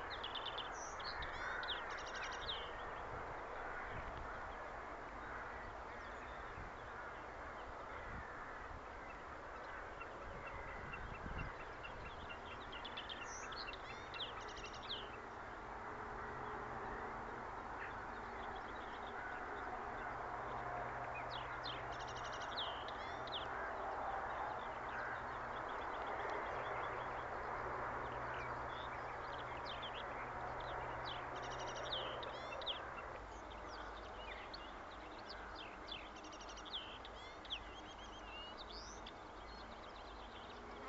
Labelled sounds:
Common Linnet (Linaria cannabina)
- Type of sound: song